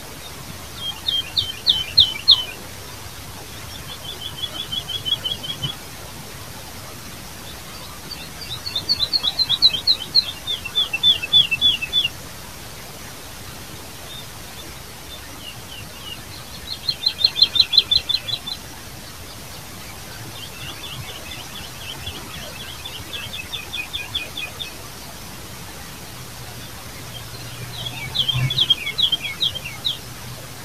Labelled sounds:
Woodlark (Lullula arborea)
- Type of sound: song